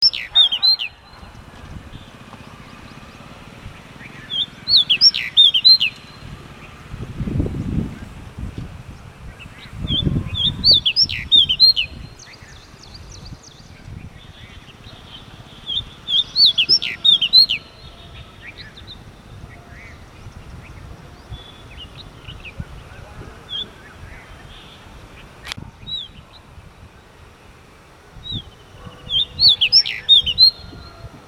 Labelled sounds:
Pied Bush Chat (Saxicola caprata)
- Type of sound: song
- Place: Manipal, Udupi, Karnataka, India
- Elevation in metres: 100
- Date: 2018-04-09 10:30